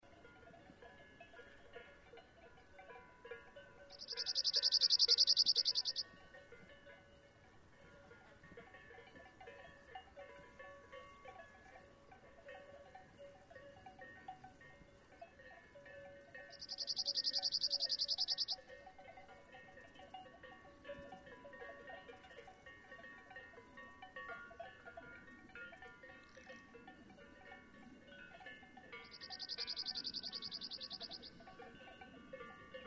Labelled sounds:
Cirl Bunting (Emberiza cirlus)
- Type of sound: song
- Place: Laspaúles-Alins, Spain
- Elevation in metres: 1200
- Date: 2010-08-01 8:29